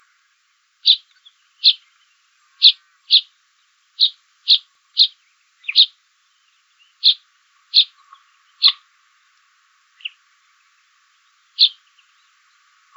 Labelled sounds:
Red-headed Finch (Amadina erythrocephala)
- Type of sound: call
- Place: Ventersdorp, Southern DC, North West, South Africa
- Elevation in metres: 1400
- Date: 2018-12-16 16:30
- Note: Red-headed Finches. Flock of birds calling to each other as they foraged